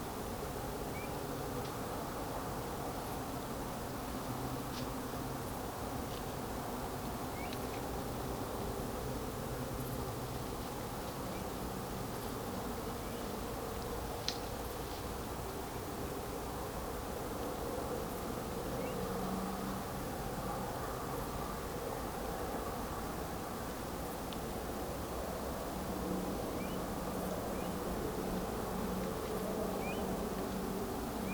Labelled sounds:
Eurasian Stone-curlew (Burhinus oedicnemus)